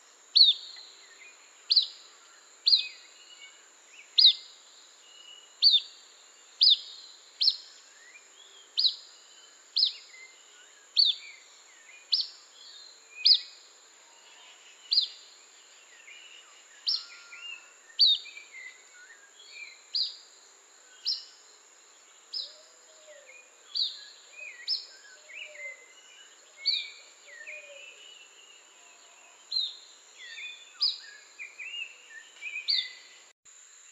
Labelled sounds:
Yellow-bellied Flycatcher (Empidonax flaviventris)
- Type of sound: call